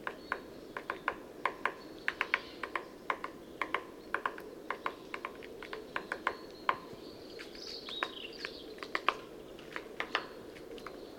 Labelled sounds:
Lesser Spotted Woodpecker (Dryobates minor)